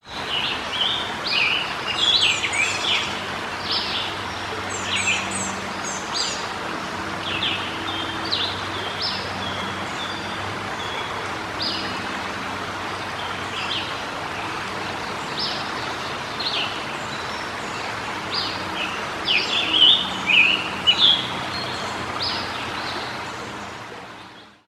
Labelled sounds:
Acadian Flycatcher (Empidonax virescens)
- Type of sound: call
- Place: Evansburg State Park, Montgomery County, Pennsylvania, United States
- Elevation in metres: 60
- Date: 2016-06-01 09:40
- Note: "Whe-ew" call. It's a bit buried at the beginning of the recording, but becomes more obvious after a few iterations